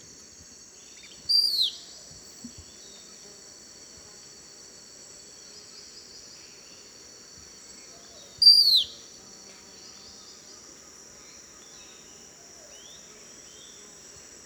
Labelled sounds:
Amazonian Scrub Flycatcher (Sublegatus obscurior)
- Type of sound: call